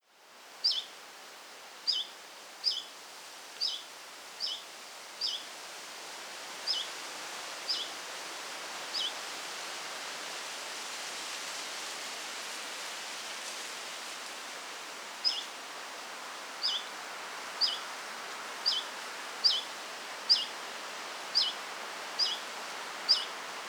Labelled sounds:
Common Chiffchaff (Phylloscopus collybita)
- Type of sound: sweeoo call
- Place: Saint-Victor-la-Coste, Gard, Occitanie, France
- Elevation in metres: 150
- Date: 2017-04-30 18:15
- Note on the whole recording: Maybe an alarm call. Same bird as XC385822 and XC385823. High-pass filter (2000Hz, 6dB)